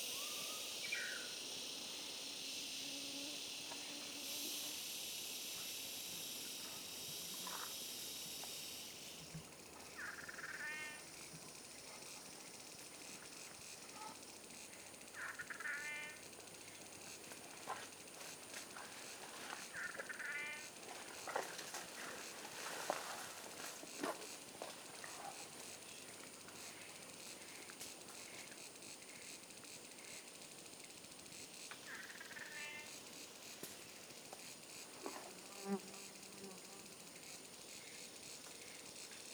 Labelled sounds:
Blue-backed Manakin (Chiroxiphia pareola)